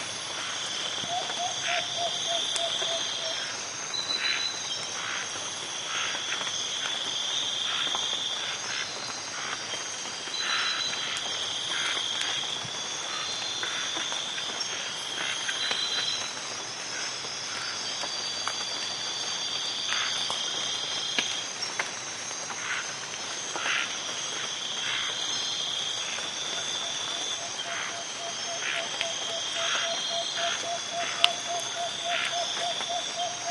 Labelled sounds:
Tawny-bellied Screech Owl (Megascops watsonii)
- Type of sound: song